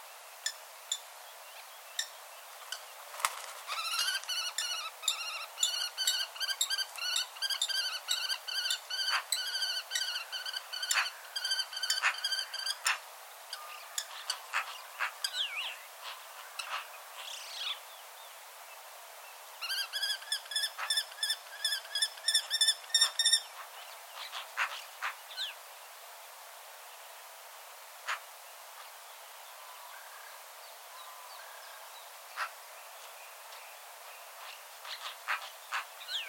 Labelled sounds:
Common Kestrel (Falco tinnunculus)
- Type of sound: call, song
- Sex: female, male
- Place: Lonçon, Pyrénées-Atlantiques, Aquitaine Limousin Poitou-Charentes, France
- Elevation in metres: 170
- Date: 2016-03-30 11:00
- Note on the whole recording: Couple near the nest